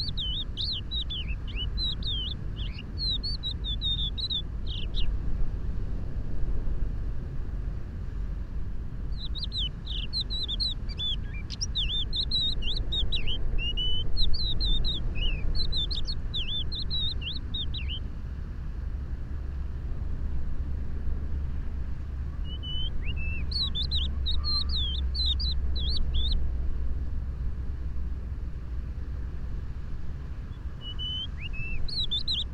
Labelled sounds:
Crested Lark (Galerida cristata)
- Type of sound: song